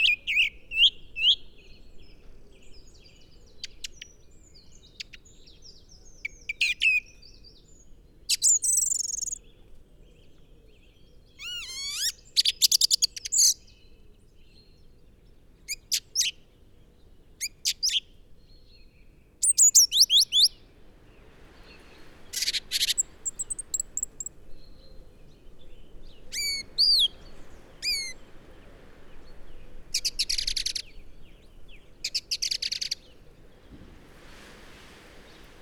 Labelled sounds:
Song Thrush (Turdus philomelos)